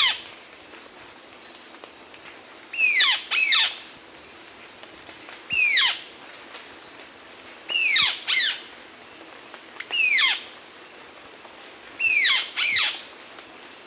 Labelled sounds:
East Amazonian Fire-eye (Pyriglena leuconota)